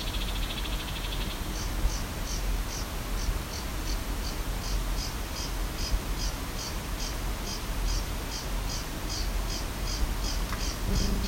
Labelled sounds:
Sedge Warbler (Acrocephalus schoenobaenus)
- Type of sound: song